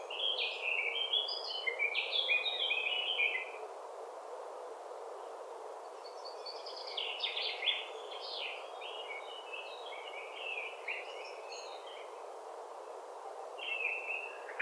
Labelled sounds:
Common Chaffinch (Fringilla coelebs)
- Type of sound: song